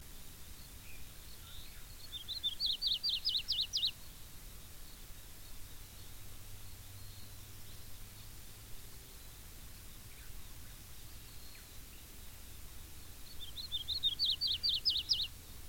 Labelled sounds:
Painted Whitestart (Myioborus pictus)
- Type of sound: song
- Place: San Augustin Etla, camino al bosque, Mexico
- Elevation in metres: 1900
- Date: 2015-06-01 09:00